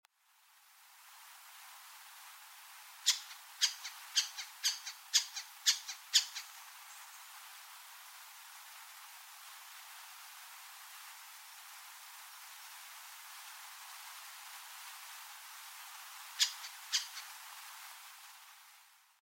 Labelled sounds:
Golden-cheeked Woodpecker (Melanerpes chrysogenys)
- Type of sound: call
- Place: La Bajada, San Blas, Nayarit, Mexico
- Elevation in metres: 280
- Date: 2008-12-22 09:00